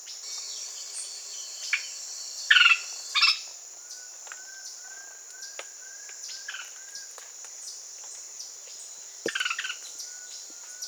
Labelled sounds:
Rusty-fronted Tody-Flycatcher (Poecilotriccus latirostris)
- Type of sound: call
- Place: Reserva Natural Palmarí, Rio Javarí, AM, Brazil
- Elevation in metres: 80
- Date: 2018-09-16 08:00